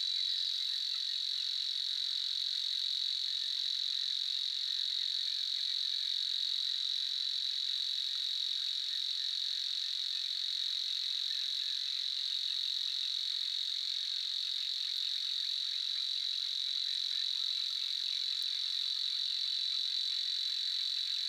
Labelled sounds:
Savi's Warbler (Locustella luscinioides)
- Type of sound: song